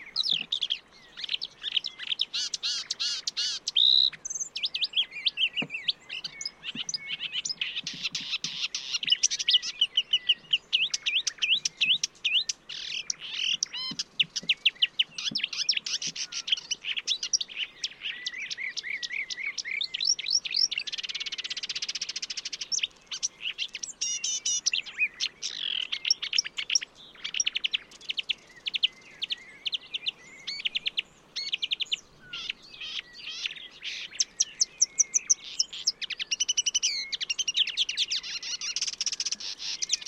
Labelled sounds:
Marsh Warbler (Acrocephalus palustris)
- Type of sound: song